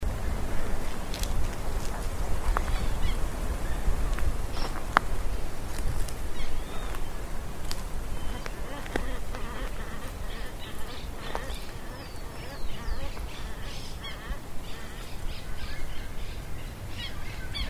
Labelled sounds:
Orinoco Goose (Neochen jubata)
- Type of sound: Female alarm call
- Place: Palma Chueca, Rivadavia, Salta, Argentina
- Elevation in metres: 200
- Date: 2011-01-17 10:30